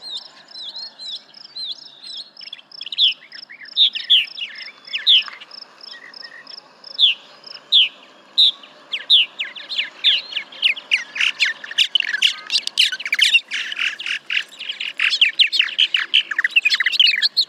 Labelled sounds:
Purple Martin (Progne subis)
- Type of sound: song